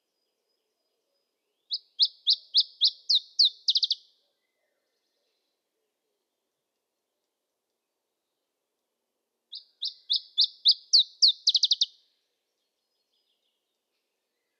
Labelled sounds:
Iberian Chiffchaff (Phylloscopus ibericus)
- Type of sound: song
- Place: Fontainebleau, Seine-et-Marne, Île-de-France, France
- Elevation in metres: 130
- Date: 2020-05-12 06:00